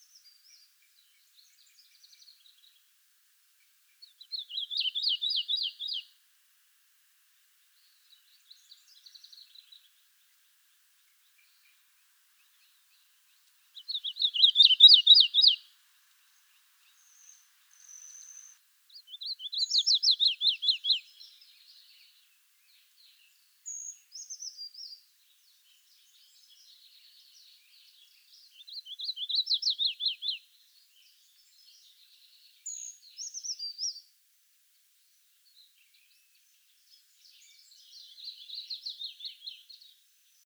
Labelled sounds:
Painted Whitestart (Myioborus pictus)
- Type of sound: song